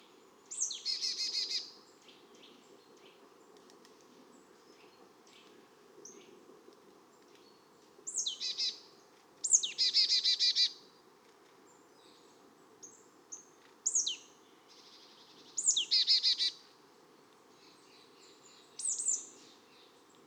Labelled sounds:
Marsh Tit (Poecile palustris)
- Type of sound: call, flight call
- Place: Place du Théâtre - Marche Saint-Romain (near Sèvres), Hauts-de-Seine, Île-de-France, France
- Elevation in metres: 50
- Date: 2020-11-07 08:30